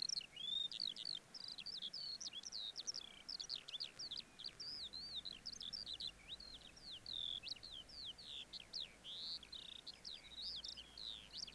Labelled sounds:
Eurasian Skylark (Alauda arvensis)